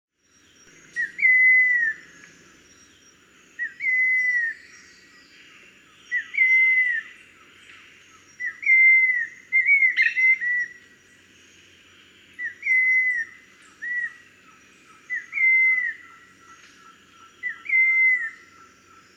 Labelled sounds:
Cinnamon Attila (Attila cinnamomeus)
- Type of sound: call, song, call and song
- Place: AM Suriname Peperpot, Commewijne
- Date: 2007-03-14